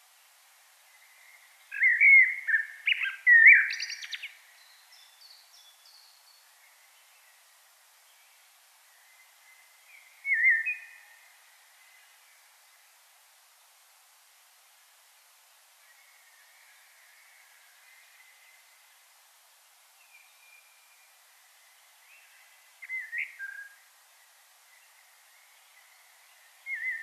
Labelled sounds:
Common Blackbird (Turdus merula)
- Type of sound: song